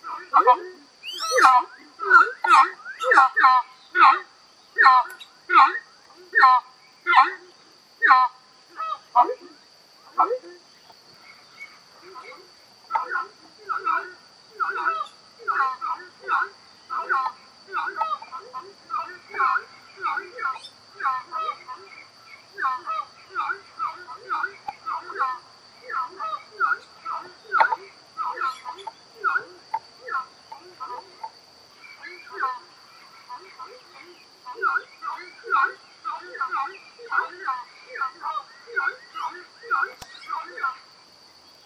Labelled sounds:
Horned Screamer (Anhima cornuta)
- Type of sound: song